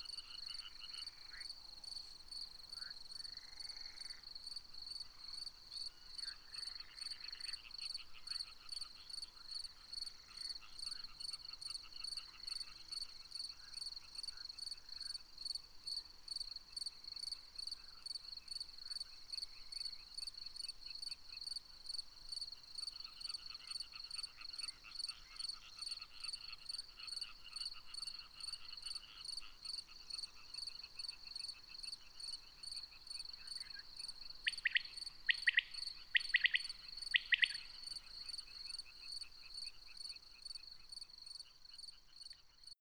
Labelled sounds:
Common Quail (Coturnix coturnix)
- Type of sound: song